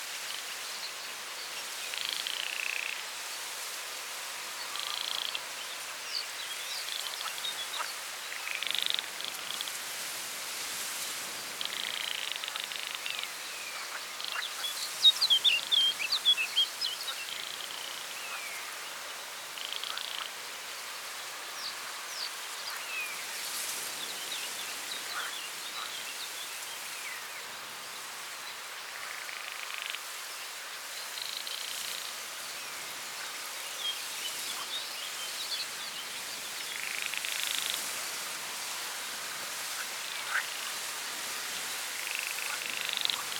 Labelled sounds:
Baillon's Crake (Zapornia pusilla)
- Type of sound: song
- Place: Wuustwezel, Antwerpen, Vlaanderen, Belgium
- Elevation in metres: 10
- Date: 2019-06-30 00:00